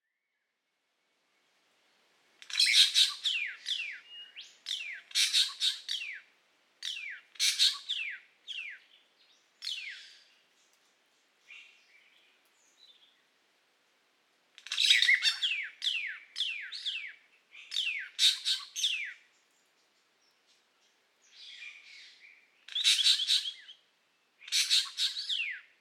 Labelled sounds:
Tooth-billed Bowerbird (Scenopoeetes dentirostris)
- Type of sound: song
- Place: Mount Hypipamee NP, Atherton Tableland Qld, Australia
- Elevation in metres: 1000
- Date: 2013-11-06 09:30
- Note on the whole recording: Song at display court